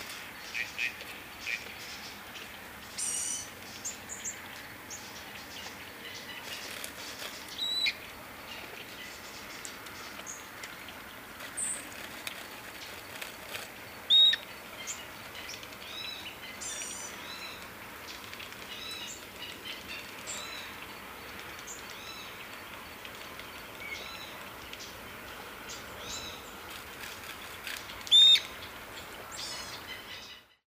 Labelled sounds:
Northern Beardless Tyrannulet (Camptostoma imberbe)
- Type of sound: call